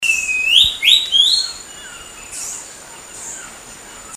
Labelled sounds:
Russet-winged Schiffornis (Schiffornis stenorhyncha)
- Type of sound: song
- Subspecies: stenorhyncha
- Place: RNA El Paujil, Serrania de las Quinchas, Santander, Colombia
- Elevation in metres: 250
- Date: 2009-01-16 11:00